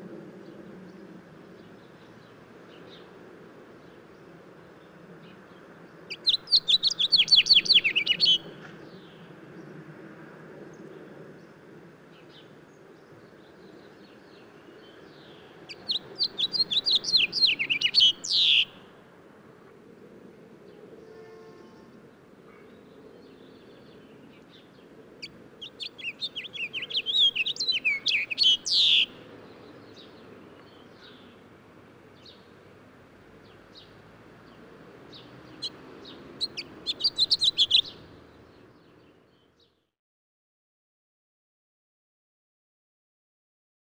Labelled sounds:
House Finch (Haemorhous mexicanus)
- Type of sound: song